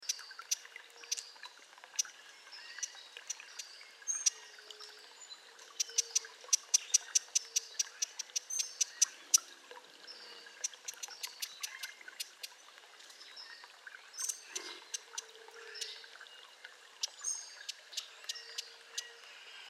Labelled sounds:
Broad-billed Hummingbird (Cynanthus latirostris)
- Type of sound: call
- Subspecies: magicus
- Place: Copala, Concordia, Sinaloa, Mexico
- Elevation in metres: 500
- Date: 2019-04-20 07:21